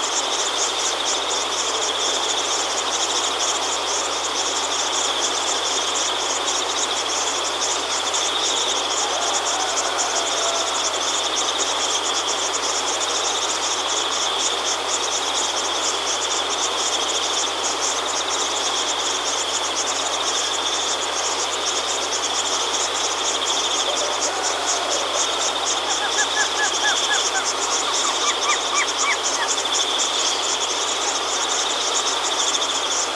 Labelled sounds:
Koepcke's Screech Owl (Megascops koepckeae)
- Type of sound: song